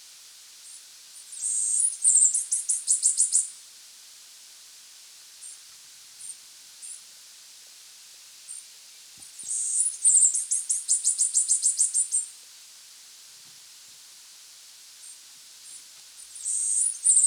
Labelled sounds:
Slate-colored Seedeater (Sporophila schistacea)